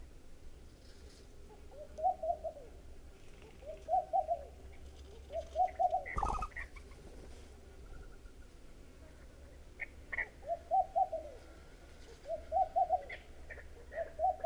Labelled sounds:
Laughing Dove (Spilopelia senegalensis)
- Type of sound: song
- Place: Dhofar Governorate, Oman
- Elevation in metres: 440
- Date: 2018-11-20 08:53